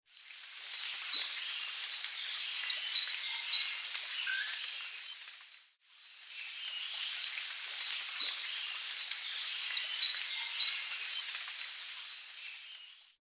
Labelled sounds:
White-tailed Tyrannulet (Mecocerculus poecilocercus)
- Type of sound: song
- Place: Napo: 'Cabañas San Isidro', 1-2 km SW Cosanga, Ecuador
- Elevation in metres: 2050
- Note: Moore et al. 2013: Bird Sounds of Ecuador DVD Looped one time